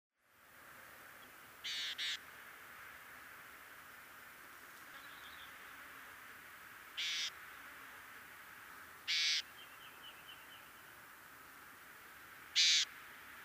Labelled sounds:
Bewick's Wren (Thryomanes bewickii)
- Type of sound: call
- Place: Guadalupe Mountains National Park, Texas, United States
- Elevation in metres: 2000
- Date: 2011-06-16 13:33